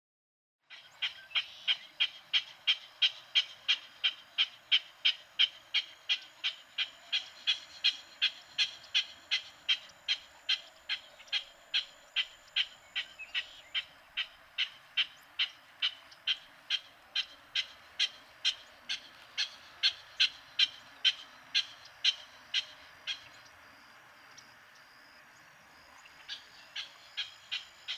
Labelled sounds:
King Rail (Rallus elegans)
- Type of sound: call
- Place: Viera Wetlands, Florida, United States
- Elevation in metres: 10
- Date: 2014-02-01 09:39
- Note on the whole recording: hidden in marsh by fresh-water pond recording slightly clipped at end